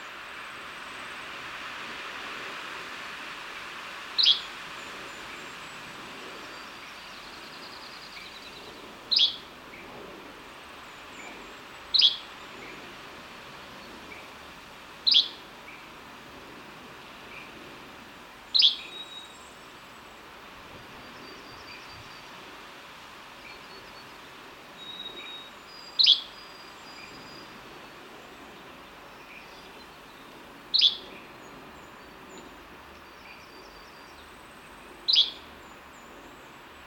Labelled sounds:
Yellow-bellied Flycatcher (Empidonax flaviventris)
- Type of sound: song